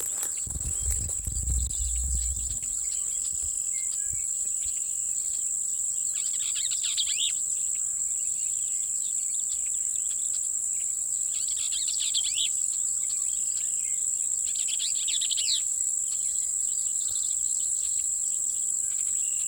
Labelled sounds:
Bell's Vireo (Vireo bellii)
- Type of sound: song